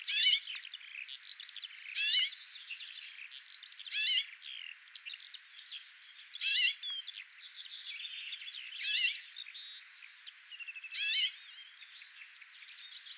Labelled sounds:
Common Rosefinch (Carpodacus erythrinus)
- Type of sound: call
- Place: Denmark Gedser, Gedser bird observatory and ringing station (GFU), Denmark
- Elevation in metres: 2
- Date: 2010-06-27 06:30